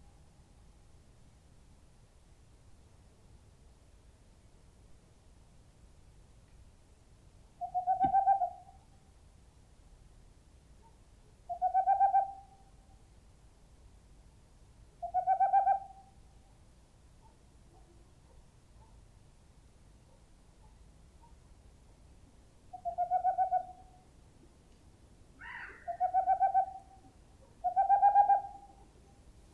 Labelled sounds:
Boreal Owl (Aegolius funereus)
- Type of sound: song